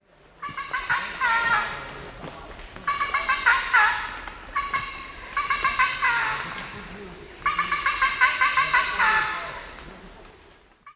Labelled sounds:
Red-throated Caracara (Ibycter americanus)
- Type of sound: song
- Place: Rio Grande forest reserve, Bolívar, Venezuela
- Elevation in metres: 160
- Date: 2015-02-01 00:00